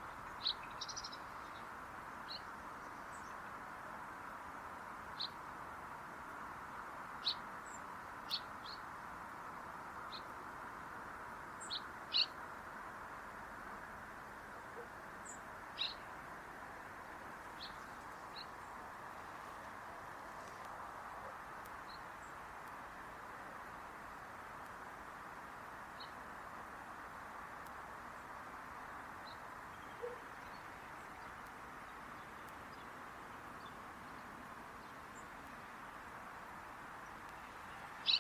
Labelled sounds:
Red-rumped Swallow (Cecropis daurica)
- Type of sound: flight call